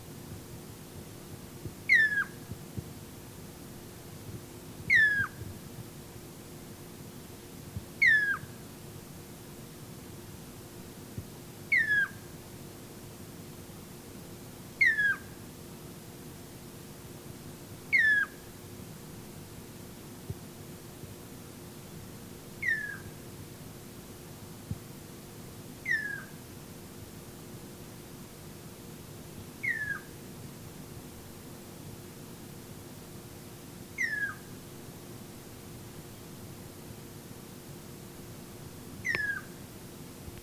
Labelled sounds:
Chestnut-crowned Antpitta (Grallaria ruficapilla)
- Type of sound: call